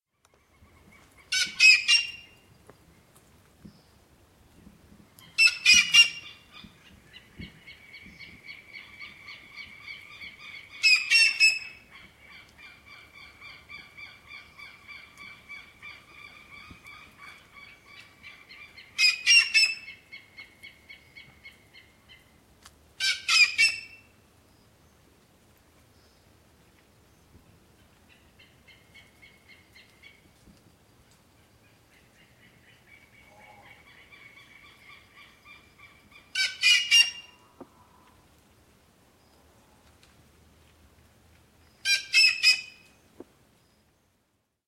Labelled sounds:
Whistling Heron (Syrigma sibilatrix)
- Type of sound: dawn song
- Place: Eldorado, Mato Grosso do Sul state, Brazil
- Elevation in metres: 340
- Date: 2012-07-12 16:38